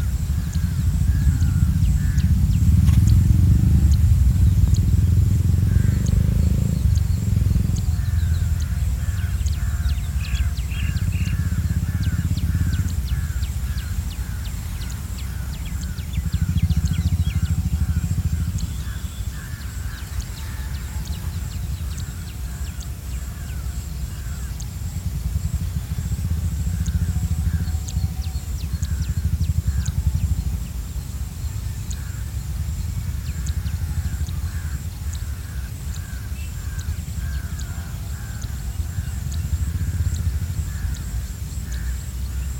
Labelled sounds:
Zitting Cisticola (Cisticola juncidis)